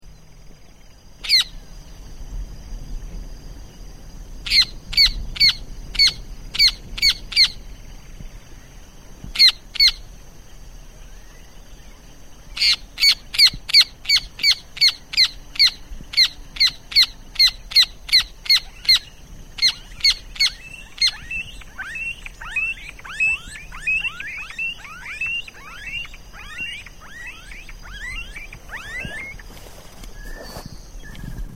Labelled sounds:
Rufous Hornero (Furnarius rufus)
- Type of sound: alarm call
- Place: Palmasola, Santa Cruz, Santa Cruz, Bolivia
- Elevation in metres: 400
- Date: 1994-03-02 8:00